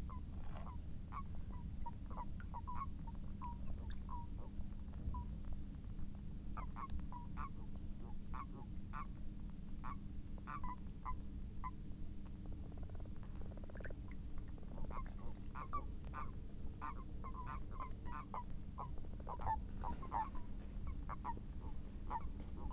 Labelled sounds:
Common Toad (Bufo bufo)
- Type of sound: advertisement call